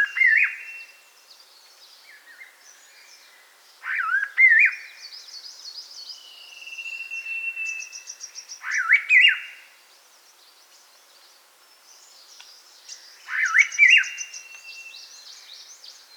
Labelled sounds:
Silver-eared Laughingthrush (Trochalopteron melanostigma)
- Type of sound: song